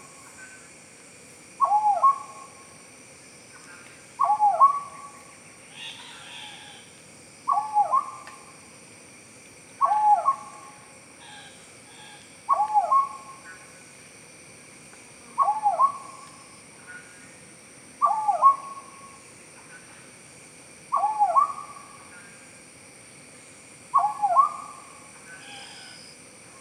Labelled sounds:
New Guinea Friarbird (Philemon novaeguineae)
- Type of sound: song